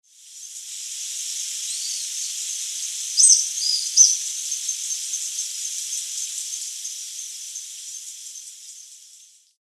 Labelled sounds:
Rufous-thighed Kite (Harpagus diodon)
- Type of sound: song
- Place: Reserva Arroyo Blanco-Las Ninas, Amambay, Paraguay
- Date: 2000-10-26